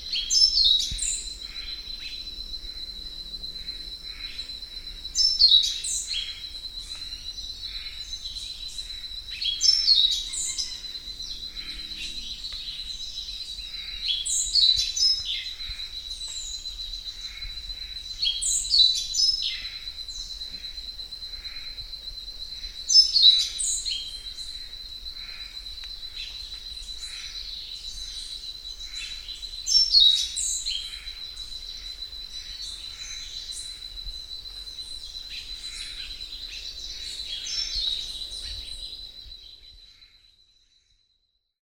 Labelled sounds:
Orange-billed Nightingale-Thrush (Catharus aurantiirostris)
- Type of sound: song